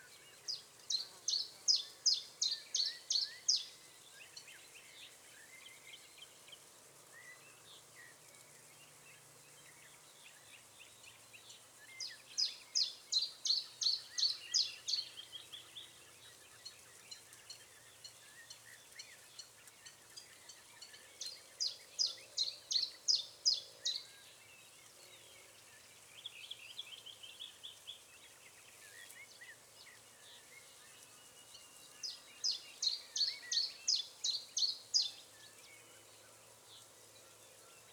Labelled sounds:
Common Chiffchaff (Phylloscopus collybita)
- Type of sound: song